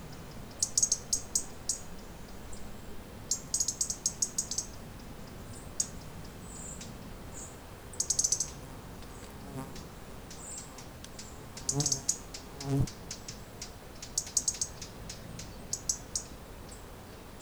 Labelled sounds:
European Robin (Erithacus rubecula)
- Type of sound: call
- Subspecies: rubecula
- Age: juvenile
- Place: Partizánska Ľupča, Liptovský Mikuláš District, Žilina Region, Slovakia
- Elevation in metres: 1200
- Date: 2013-08-01 07:15
- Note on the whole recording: Not modified. No exact coordinates. Near Magurka. Two recently fledged juveniles were calling